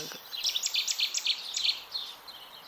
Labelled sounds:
Cetti's Warbler (Cettia cetti)
- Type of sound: song
- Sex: male
- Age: adult
- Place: Lefkada (near Nikiana), Ionian Islands, Decentralized Administration of Peloponnese, Western Greece and the Ionian, Greece
- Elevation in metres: 0
- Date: 2022-06-04 16:00